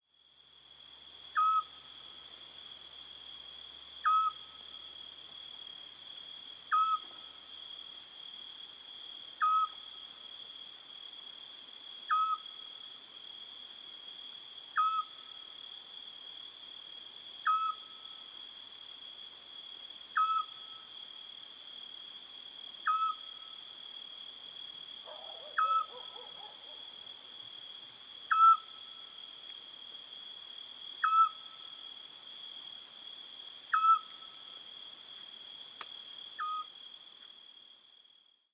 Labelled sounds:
Eurasian Scops Owl (Otus scops)
- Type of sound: song
- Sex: male
- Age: adult
- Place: Valle del Guadiato (near Villaviciosa de Córdoba), Córdoba, Andalucía, Spain
- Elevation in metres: 320
- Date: 2022-09-07
- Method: in the hand
- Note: Grabado en un pastizal con árboles variados dispersos y un pequeño embalse